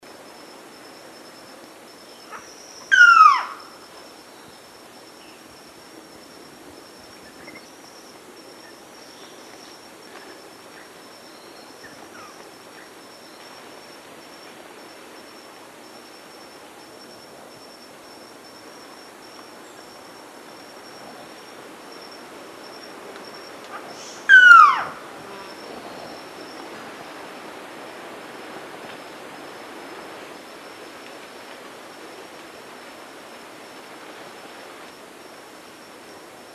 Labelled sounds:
Black-headed Berryeater (Carpornis melanocephala)
- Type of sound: call, song
- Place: Estação Ecológica de Murici, Murici, Alagoas, Brazil
- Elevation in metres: 580
- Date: 2003-09-24 9:10
- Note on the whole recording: DCB 455-13, call at 0:12